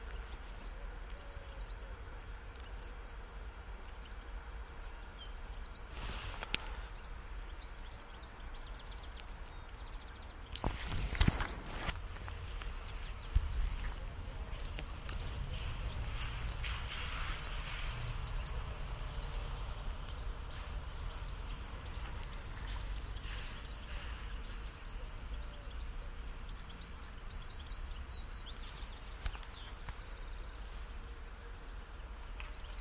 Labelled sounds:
European Goldfinch (Carduelis carduelis)
- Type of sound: call, song
- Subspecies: carduelis
- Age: adult
- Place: Gmina Kęty (near Kęty), Powiat oświęcimski, Małopolskie, Poland
- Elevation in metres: 280
- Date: 2022-04-02 14:40
- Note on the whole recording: few flocks